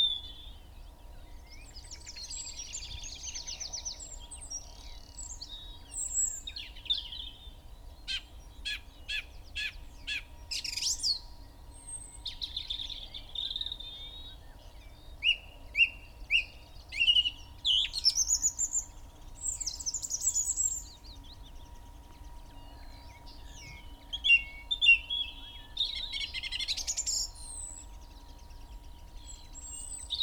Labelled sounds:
Song Thrush (Turdus philomelos)
- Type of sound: song